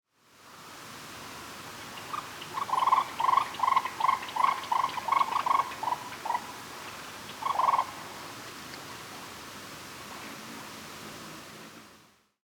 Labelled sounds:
Pink-eared Duck (Malacorhynchus membranaceus)
- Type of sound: call
- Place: Mount Wood Homestead area, Sturt NP, New South Wales, Australia
- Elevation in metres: 130
- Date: 2020-08-28 03:30
- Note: Bubbly, churring calls